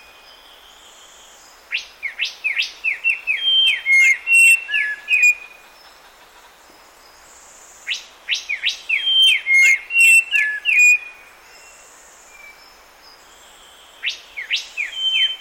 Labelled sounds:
Melodious Babbler (Malacopteron palawanense)